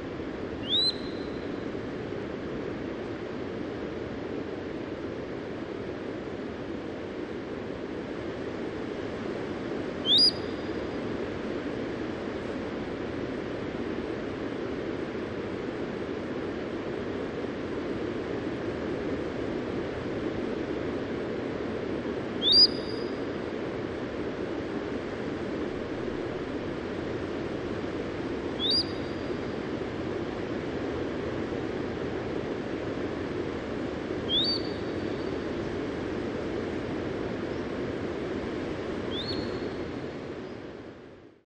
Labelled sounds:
Samoan Starling (Aplonis atrifusca)